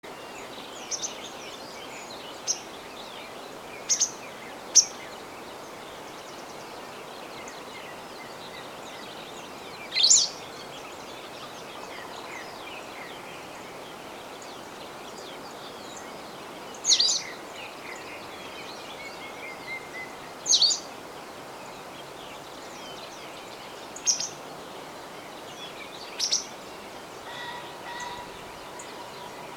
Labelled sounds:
White Wagtail (Motacilla alba)
- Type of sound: call, flight call
- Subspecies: leucopsis
- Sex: male
- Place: Mikhaylovskiy rayon, Primorskiy kray, Russian Federation
- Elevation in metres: 260
- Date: 2015-04-28 06:30